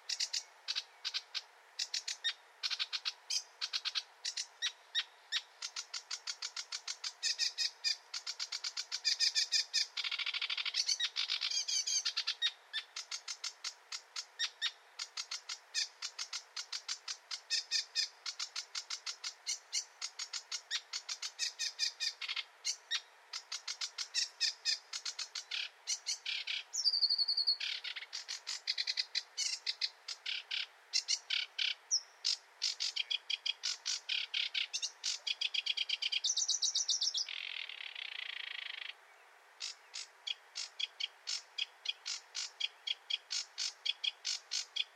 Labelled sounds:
Sedge Warbler (Acrocephalus schoenobaenus)
- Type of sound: song